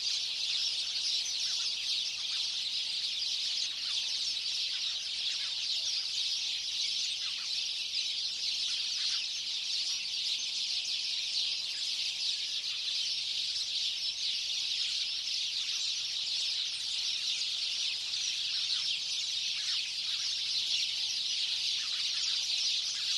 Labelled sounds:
Spanish Sparrow (Passer hispaniolensis)